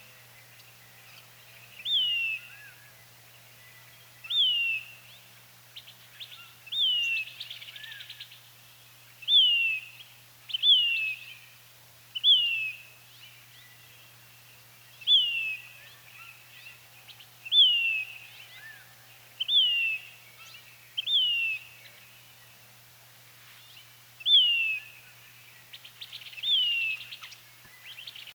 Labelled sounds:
Say's Phoebe (Sayornis saya)
- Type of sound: song